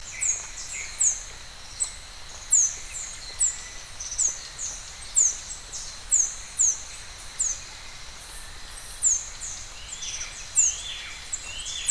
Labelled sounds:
Gilt-edged Tanager (Tangara cyanoventris)
- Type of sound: call
- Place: Boa Nova humid area, Bahia, Brazil
- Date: 2004-02-04 17:15
- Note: ID certainty 100%. (Archiv. tape 307 side A track 28 seq. A)